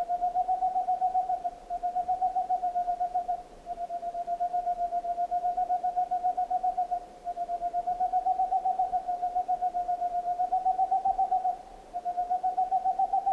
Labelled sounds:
Boreal Owl (Aegolius funereus)